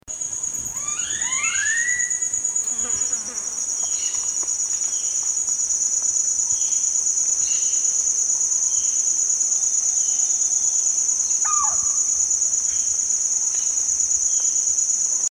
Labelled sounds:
Black-faced Cotinga (Conioptilon mcilhennyi)
- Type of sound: call, song
- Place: Rio Chandless - Parque Estadual Chandless, Manoel Urbano - Acre, Brazil
- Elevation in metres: 180
- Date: 2019-05-07 07:30